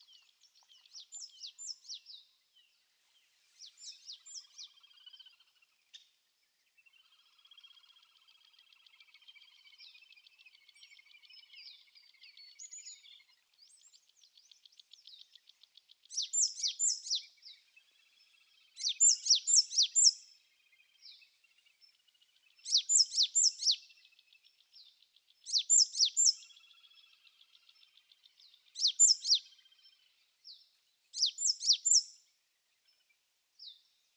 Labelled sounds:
Yellow-bellied Tit (Pardaliparus venustulus)
- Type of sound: song
- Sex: male
- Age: adult
- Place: Shennongjia Dajiuhu Wetland Pk, Hubei, China
- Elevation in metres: 1800
- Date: 2021-05-16 06:17